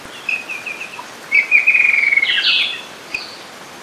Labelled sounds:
Rufous-margined Antwren (Herpsilochmus rufimarginatus)
- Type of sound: song
- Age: adult
- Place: Reserva Natural da Vale - Linhares, Espirito Santo, Brazil
- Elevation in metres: 70
- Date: 2019-10-18 7:33